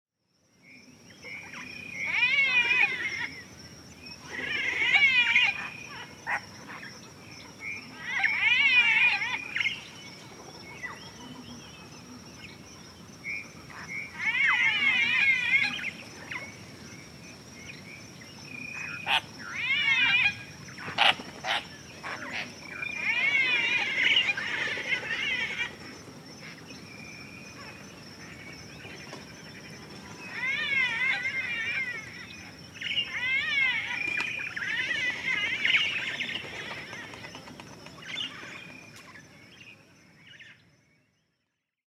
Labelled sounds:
Greater Blue-eared Starling (Lamprotornis chalybaeus)
- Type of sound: call
- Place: Manyeleti Game Reserve, South Africa
- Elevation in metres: 360
- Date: 2023-08-30 07:30